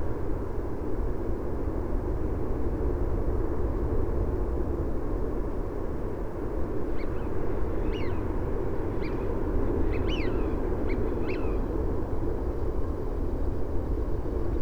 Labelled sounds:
Eurasian Wigeon (Mareca penelope)
- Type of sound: call
- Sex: male
- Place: Tacumshin Lake (East End), County Wexford, Ireland
- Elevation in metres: 0
- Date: 2022-12-16 20:30